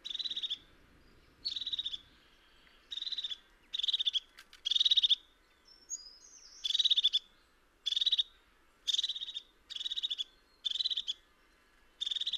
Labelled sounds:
European Crested Tit (Lophophanes cristatus)
- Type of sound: call